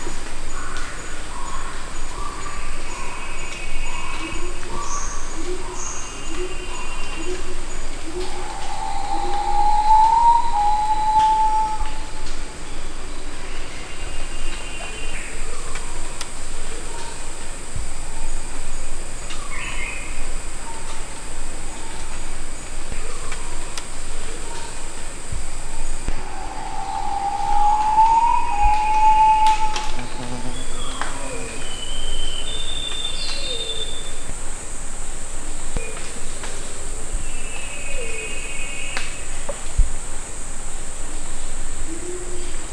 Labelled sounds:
Papuan Pitta (Erythropitta macklotii)
- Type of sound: song